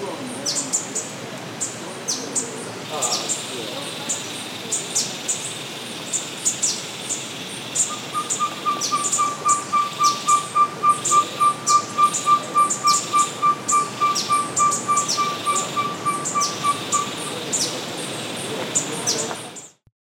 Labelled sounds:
Ferruginous Pygmy Owl (Glaucidium brasilianum)
- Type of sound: song